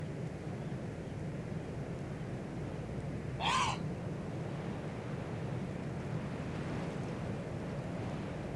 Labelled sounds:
Grey Heron (Ardea cinerea)
- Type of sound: nocturnal flight call
- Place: Ballyvoge, Cork, County Cork, Ireland
- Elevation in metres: 50
- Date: 2022-05-08 02:00